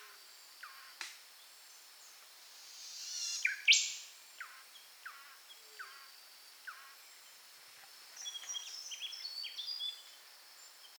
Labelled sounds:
Regent Whistler (Pachycephala schlegelii)
- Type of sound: song